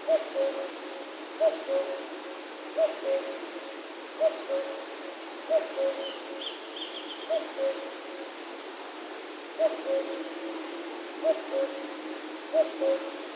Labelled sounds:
Common Cuckoo (Cuculus canorus)
- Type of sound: song